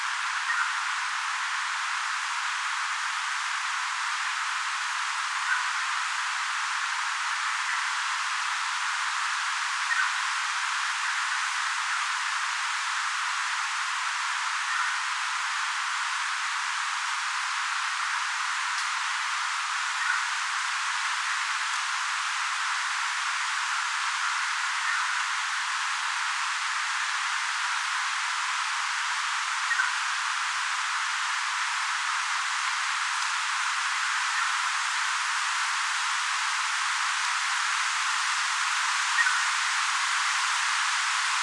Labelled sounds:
Green-headed Oriole (Oriolus chlorocephalus)
- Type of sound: call
- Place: Mafuta_camp_site_forest_edge_near_Mafuta_village_South_Ukingu_(aka_Nguru)_Tanzania, Tanzania
- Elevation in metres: 603
- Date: 2021-08-14 12:47